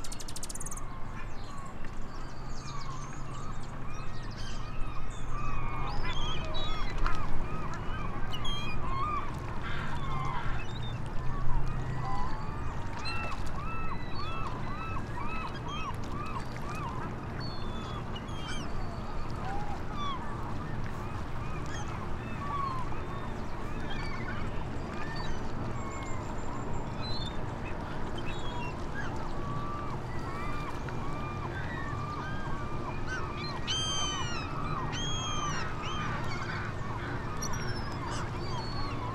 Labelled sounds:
Short-billed Gull (Larus brachyrhynchus)
- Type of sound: call